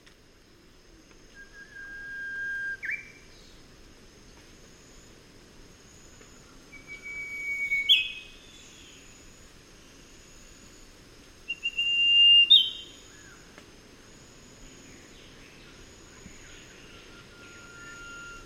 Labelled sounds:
Tanimbar Bush Warbler (Horornis carolinae)
- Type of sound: song
- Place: Tanimbar, nr Kormomolin, Yamdena Island, Maluku, Indonesia
- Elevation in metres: 90
- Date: 2017-08-11 06:30